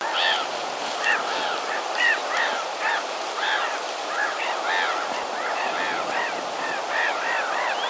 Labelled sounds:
Black-headed Gull (Chroicocephalus ridibundus)
- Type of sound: flight call
- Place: Borskiy Rayon, Nizhegorodskaya oblast', Russian Federation
- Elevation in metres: 70
- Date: 2020-04-11 15:10
- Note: near the lake